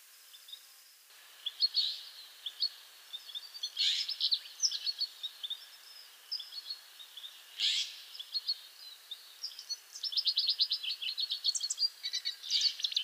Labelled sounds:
Lawrence's Goldfinch (Spinus lawrencei)